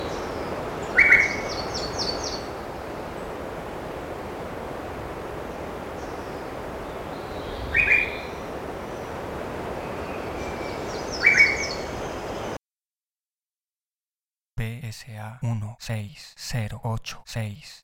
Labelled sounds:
Schwartz's Antthrush (Chamaeza turdina)
- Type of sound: call
- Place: Zona Amortiguación PNN Cueva de los Guacharos, La Argentina, San Agustín, Huila, Colombia
- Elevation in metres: 2120
- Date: 2005-08-14